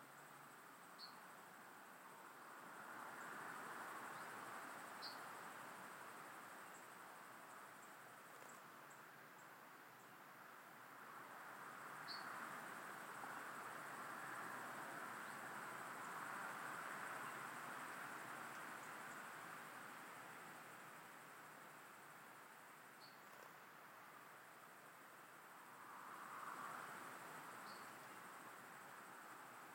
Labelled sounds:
Yellowhammer (Emberiza citrinella)